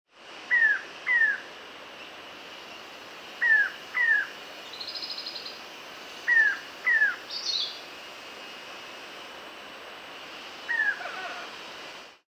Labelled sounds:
Black-crowned Antshrike (Thamnophilus atrinucha)